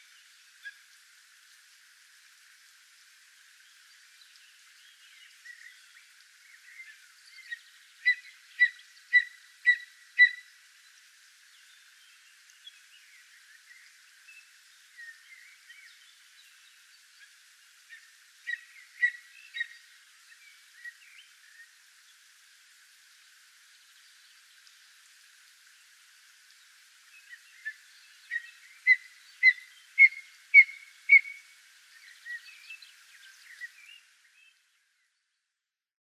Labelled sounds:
Lesser Spotted Eagle (Clanga pomarina)
- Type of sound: begging call